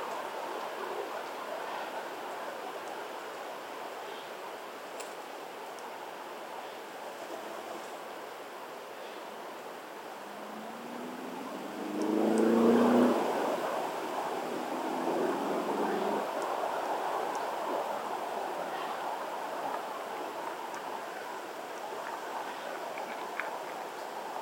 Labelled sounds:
Grey Heron (Ardea cinerea)
- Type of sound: call